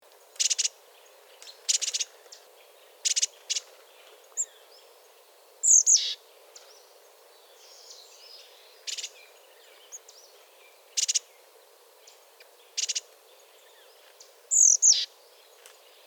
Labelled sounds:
Mexican Chickadee (Poecile sclateri)
- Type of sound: call
- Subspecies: eidos
- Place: Barfoot Junction, Cochise Co., Arizona, United States
- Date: 2009-05-20 06:15
- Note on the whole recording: various call types from an individual part of a small flock